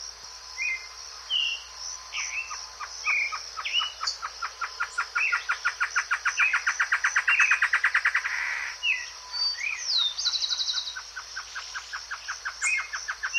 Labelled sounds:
Great Antshrike (Taraba major)
- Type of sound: song